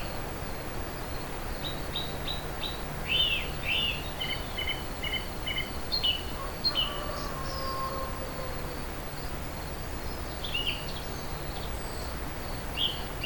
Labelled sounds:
Song Thrush (Turdus philomelos)
- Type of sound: dawn song